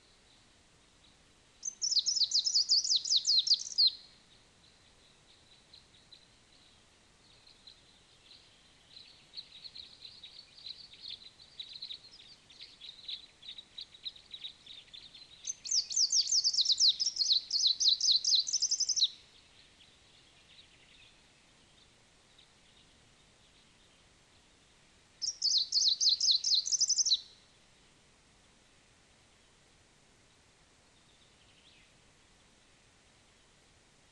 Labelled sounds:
Greenish Warbler (Phylloscopus trochiloides)
- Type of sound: song